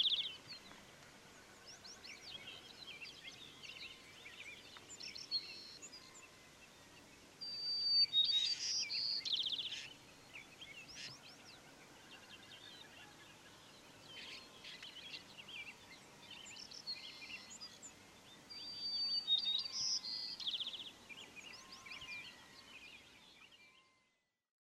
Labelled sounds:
White-crowned Sparrow (Zonotrichia leucophrys)
- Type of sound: song